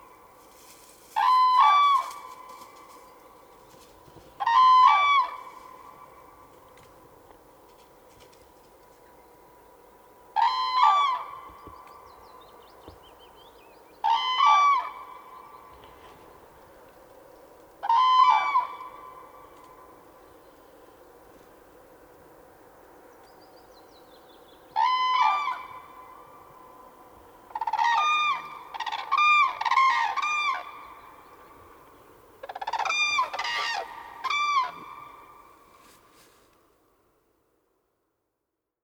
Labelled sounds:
Common Crane (Grus grus)